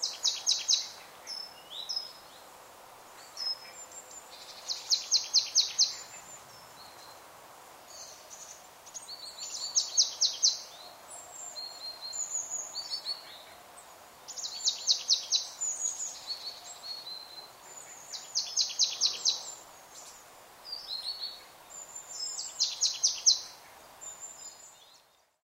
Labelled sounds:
Marsh Tit (Poecile palustris)
- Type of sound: Song